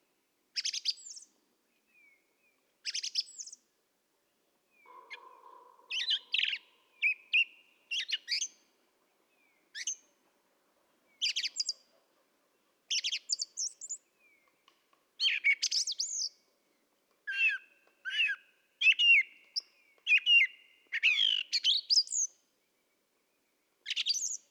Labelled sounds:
Song Thrush (Turdus philomelos)
- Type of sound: song